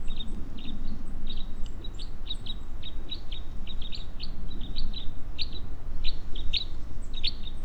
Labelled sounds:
Red Crossbill (Loxia curvirostra)
- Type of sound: flight call
- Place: Arrondissement d'Alençon (near La Lande-de-Goult), Orne, Normandy, France
- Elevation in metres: 300
- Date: 2023-11-29 11:30